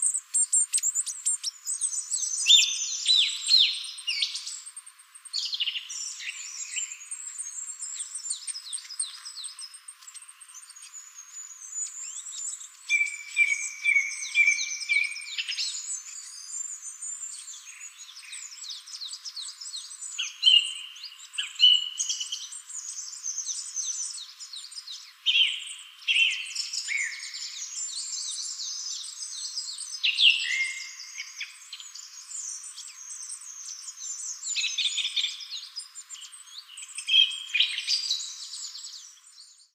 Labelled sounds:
Song Thrush (Turdus philomelos)